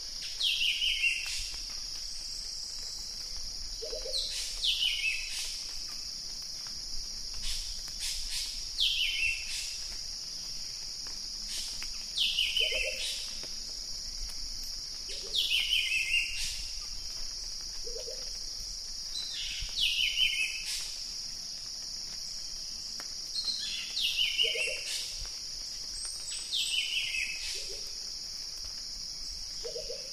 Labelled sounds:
Balicassiao (Dicrurus balicassius)
- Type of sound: song